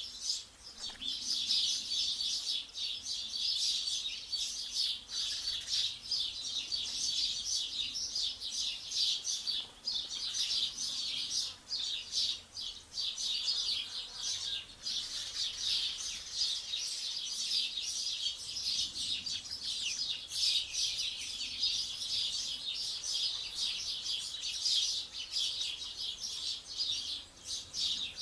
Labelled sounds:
House Sparrow (Passer domesticus)